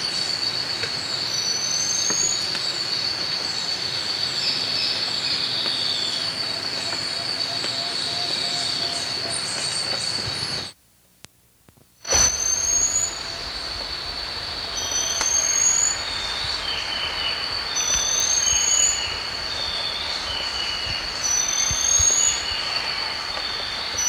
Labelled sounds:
Black-streaked Puffbird (Malacoptila fulvogularis)
- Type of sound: song